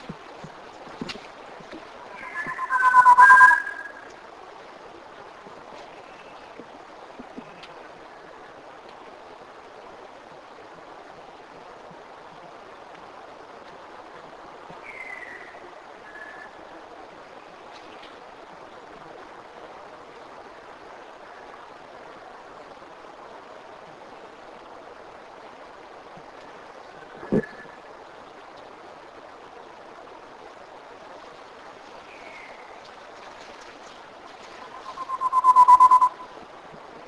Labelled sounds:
Grey-naped Antpitta (Grallaria griseonucha)
- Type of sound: song
- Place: La Mucuy, Sierra Nevada NP, Merida, Venezuela
- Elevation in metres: 2400